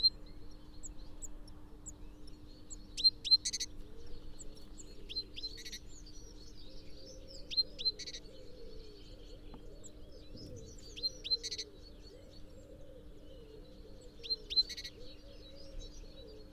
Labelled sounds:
Great Tit (Parus major)
- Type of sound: call
- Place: Ryedale District (near Helperthorpe), North Yorkshire, England, United Kingdom
- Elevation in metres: 80
- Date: 2018-02-24 06:17